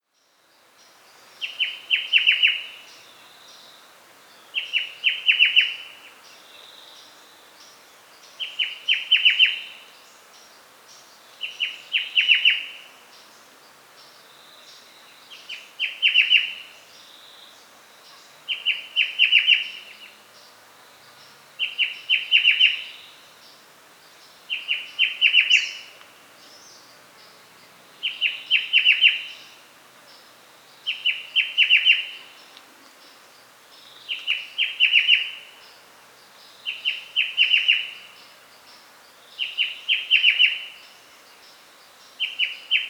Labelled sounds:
Blyth's Shrike-babbler (Pteruthius aeralatus)
- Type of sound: song
- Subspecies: aeralatus
- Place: Wanautian Phayaphiphak, Khun Tan District, Chiang Rai, Thailand
- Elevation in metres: 1170
- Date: 2023-12-30 13:38